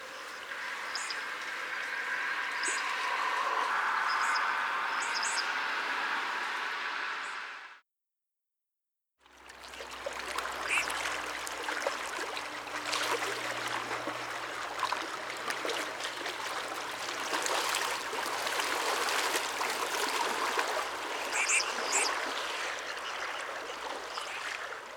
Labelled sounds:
Red-crested Pochard (Netta rufina)
- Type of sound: call